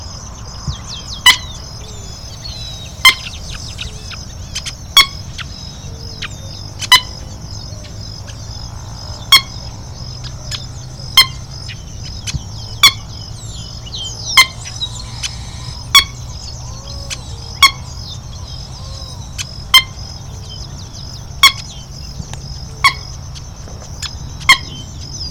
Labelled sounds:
Purple Gallinule (Porphyrio martinica)
- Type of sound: call
- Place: Tremembé, São Paulo, Brazil
- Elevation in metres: 550
- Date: 2017-01-05 07:30